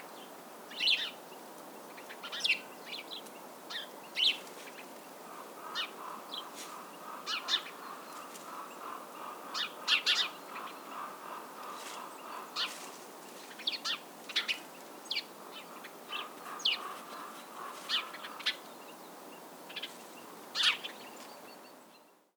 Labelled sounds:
House Sparrow (Passer domesticus)